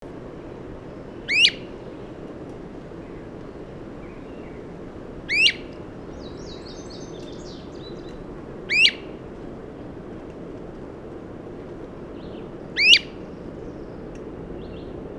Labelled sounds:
Great Crested Flycatcher (Myiarchus crinitus)
- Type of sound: call
- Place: Milwaukee, Wisconsin, United States
- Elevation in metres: 189
- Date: 2009-06-04 14:00